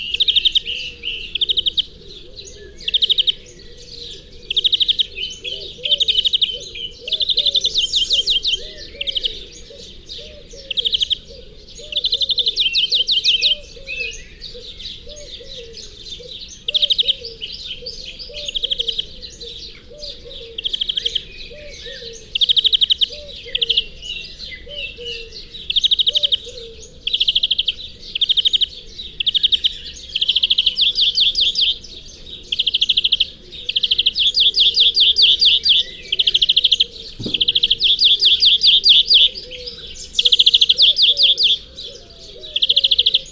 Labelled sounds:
European Greenfinch (Chloris chloris)
- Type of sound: call, song
- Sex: male
- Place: Ryedale District (near Helperthorpe), North Yorkshire, England, United Kingdom
- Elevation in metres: 80
- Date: 2011-05-27 04:54
- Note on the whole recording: Greenfinch song and call ... not filtered ... parabolic